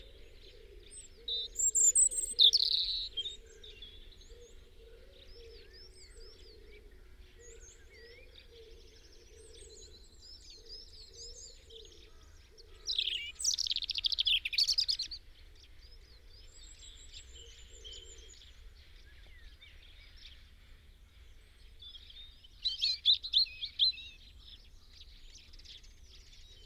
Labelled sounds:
European Robin (Erithacus rubecula)
- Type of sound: song
- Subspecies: melophilus
- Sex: male
- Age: adult
- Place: Ryedale District, Haverdale, North Yorkshire, England, United Kingdom
- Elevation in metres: 100
- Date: 2021-04-18 06:18
- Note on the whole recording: Robin song ... dpa 4060s in parabolic to MxPre3 ... not edited ... background noise